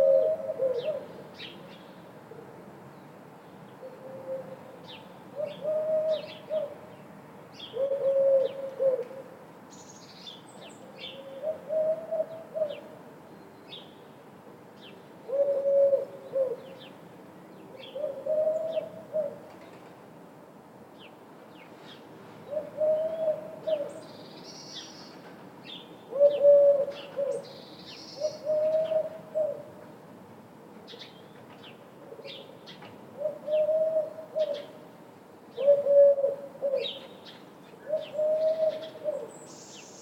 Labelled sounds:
Eurasian Collared Dove (Streptopelia decaocto)
- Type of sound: song